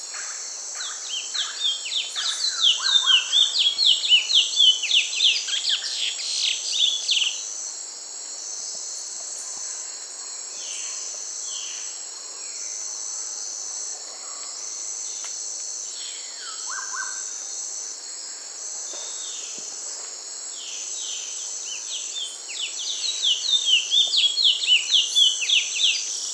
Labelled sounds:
Chestnut-bellied Seed Finch (Sporophila angolensis)
- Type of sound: song
- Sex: male
- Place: Reserva Natural Palmarí, Rio Javarí, AM, Brazil
- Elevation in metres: 80
- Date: 2019-01-17 17:00